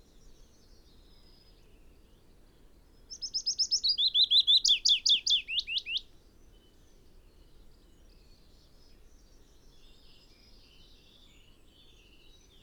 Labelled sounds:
Willow Warbler (Phylloscopus trochilus)
- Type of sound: song